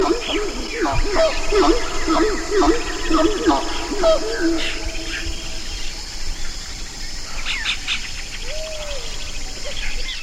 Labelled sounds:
Horned Screamer (Anhima cornuta)
- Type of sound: call
- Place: Cocha Cashu Biological Station, Manu National Park, Peru
- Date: 2004-12-01 05:30
- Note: Distance to observer: 50m. Perch height: 20m